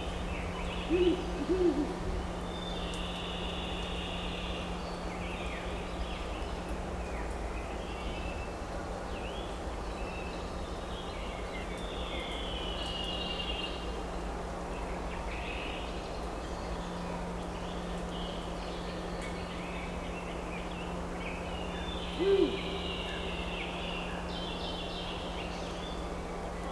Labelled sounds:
Ural Owl (Strix uralensis)